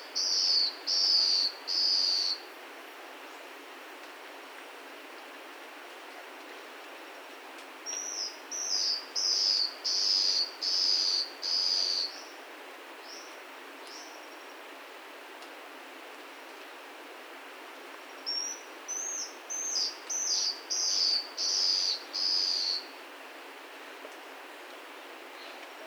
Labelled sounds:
Scaled Antbird (Drymophila squamata)
- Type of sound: song